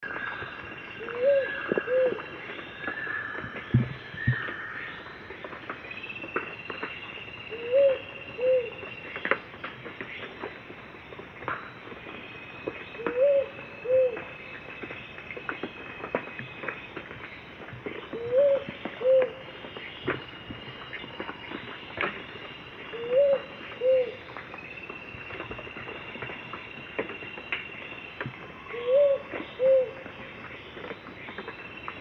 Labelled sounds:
Mindanao Hawk-Owl (Ninox spilocephala)
- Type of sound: call
- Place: PICOP, Bislig, Mindanao, Philippines
- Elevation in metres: 160
- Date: 2016-05-29 04:00